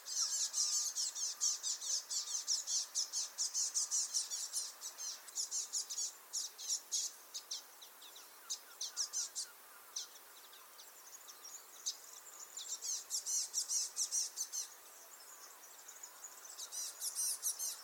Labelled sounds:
Common Waxbill (Estrilda astrild)
- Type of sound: flight call
- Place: Estuário do Âncora, Caminha, Viana do Castelo, Portugal
- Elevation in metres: 0
- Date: 2021-11-13 12:31